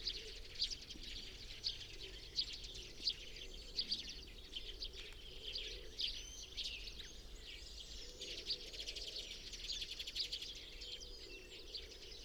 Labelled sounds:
Eurasian Tree Sparrow (Passer montanus)
- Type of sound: call
- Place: Ryedale District (near West Lutton), North Yorkshire, England, United Kingdom
- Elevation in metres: 100
- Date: 2022-04-18 07:55